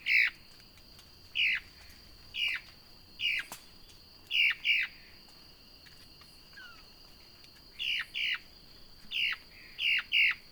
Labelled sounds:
Parker's Antbird (Cercomacroides parkeri)
- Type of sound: call